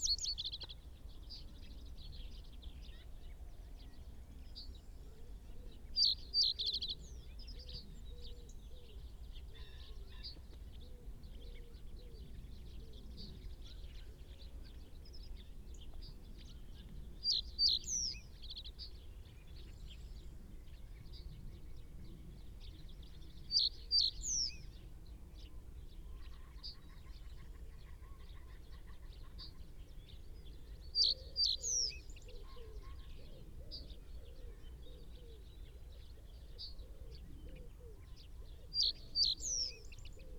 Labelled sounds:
Common Reed Bunting (Emberiza schoeniclus)
- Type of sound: song